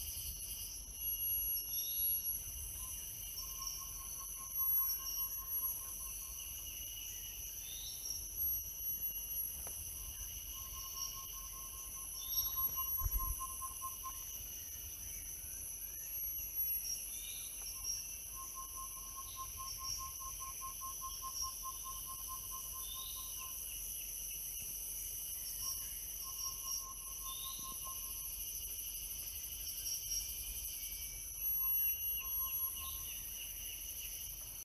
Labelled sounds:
Black-throated Babbler (Stachyris nigricollis)
- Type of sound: song